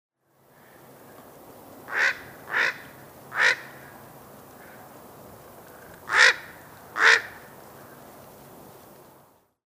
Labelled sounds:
Chihuahuan Raven (Corvus cryptoleucus)
- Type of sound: flight call
- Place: Percha Dam, Caballo Lake State Park, Sierra Co., New Mexico, United States
- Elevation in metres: 1300
- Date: 2016-12-24 11:18
- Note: one of a dozen that flew over